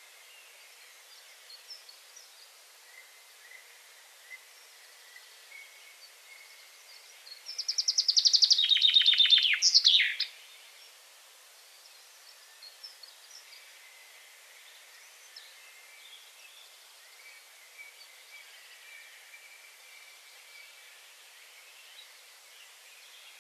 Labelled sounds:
Common Chaffinch (Fringilla coelebs)
- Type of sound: song